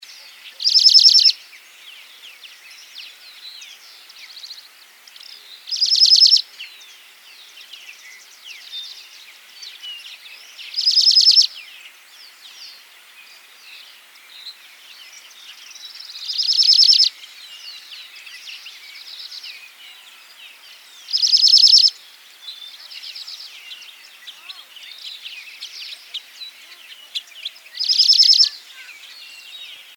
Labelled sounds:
Band-tailed Seedeater (Catamenia analis)
- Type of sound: song
- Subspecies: analis
- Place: Yavi, Jujuy, Argentina
- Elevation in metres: 3460
- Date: 2006-12-08 07:33